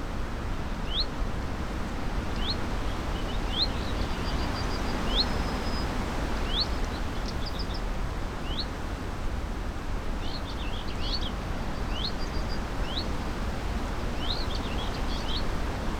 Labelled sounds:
Common Chiffchaff (Phylloscopus collybita)